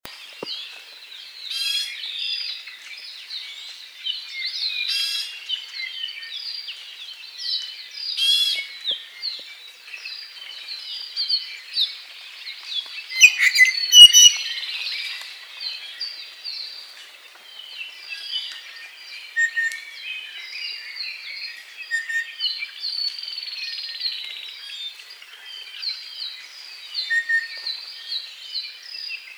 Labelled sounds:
Iiwi (Drepanis coccinea)
- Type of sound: call, song
- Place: Hakalau NWR, E slope Mauna Kea, Hawai'i (Big Island), HA, United States
- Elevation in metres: 1900
- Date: 2014-04-12 12:00
- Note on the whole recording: Natural calls and song from a bird about 7-9m up in O'hia-dominated fairly natural forest